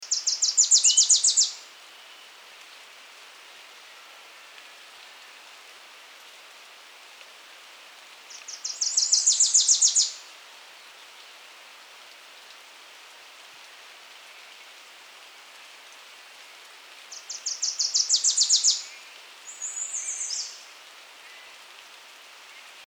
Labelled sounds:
Wilson's Warbler (Cardellina pusilla)
- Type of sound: song
- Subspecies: pileolata
- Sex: male
- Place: Exit Glacier visitor area (near Seward), Kenai Peninsula Borough, Alaska, United States
- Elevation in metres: 140
- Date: 2015-06-05 15:21